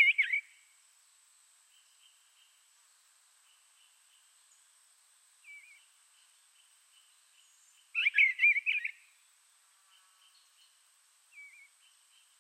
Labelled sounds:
Eastern Bluebird (Sialia sialis)